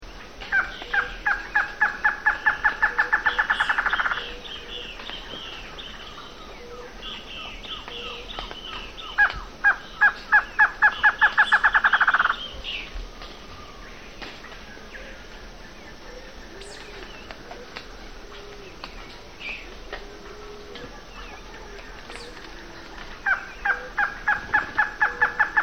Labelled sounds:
Natterer's Slaty Antshrike (Thamnophilus stictocephalus)
- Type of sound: song
- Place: Pampa de San Lorenzo, Riberalta, Beni, Bolivia
- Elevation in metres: 140
- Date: 1995-06-13 7:30
- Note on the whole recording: A pair. After playback. Forest island in the pampa